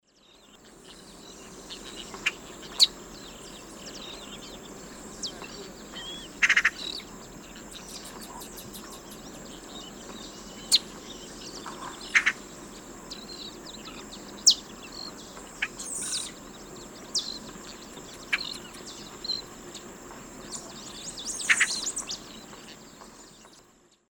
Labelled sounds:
Great-tailed Grackle (Quiscalus mexicanus)
- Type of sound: call
- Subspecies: peruvianus
- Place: Manabí: Pedernales, Ecuador
- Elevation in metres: 30